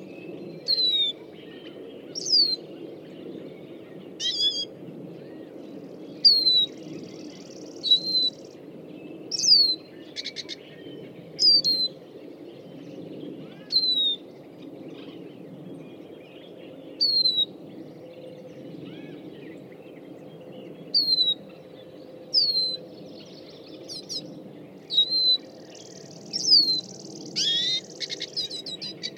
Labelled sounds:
Lesser Goldfinch (Spinus psaltria)
- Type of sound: song